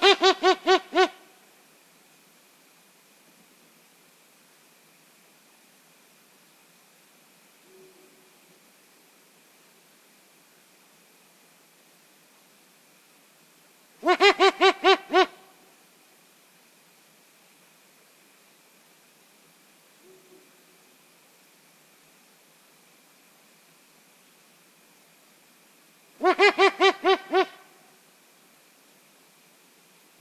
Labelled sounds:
Eurasian Eagle-Owl (Bubo bubo)
- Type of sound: alarm call